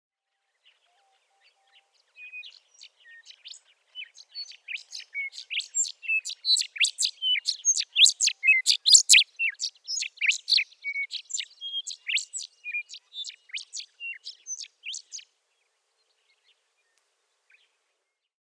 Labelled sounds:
Rufous Songlark (Cincloramphus mathewsi)
- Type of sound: song
- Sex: male
- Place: White Cliffs, Central Darling Shire Council, New South Wales, Australia
- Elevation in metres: 160
- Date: 2020-08-24 08:30